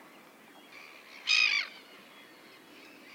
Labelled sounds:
Black-headed Gull (Chroicocephalus ridibundus)
- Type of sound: call
- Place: IJsselstein, IJsselstein, Utrecht, Netherlands
- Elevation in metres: 0
- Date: 2020-03-08 15:30